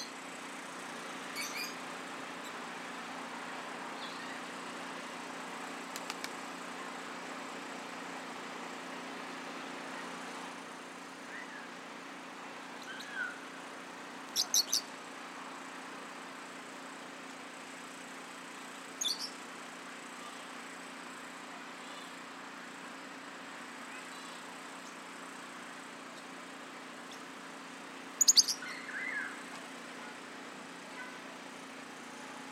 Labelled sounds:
Rosy-faced Lovebird (Agapornis roseicollis)
- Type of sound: call